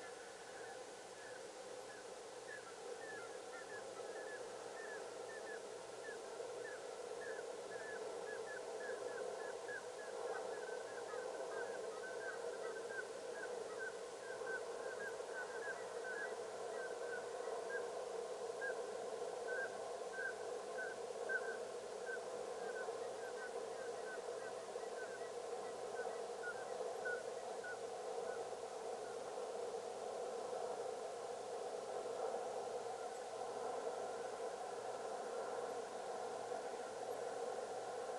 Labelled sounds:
Common Scoter (Melanitta nigra)
- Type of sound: nocturnal flight call